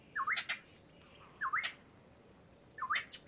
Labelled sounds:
Yellow-crowned Gonolek (Laniarius barbarus)
- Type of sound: song
- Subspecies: barbarus
- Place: Grand-Bassam, Sud-Comoé, Ivory Coast
- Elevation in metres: 0
- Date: 2017-01-11 08:30
- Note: In shrubs near the mouth of the Comoé River. Same male as in XC350103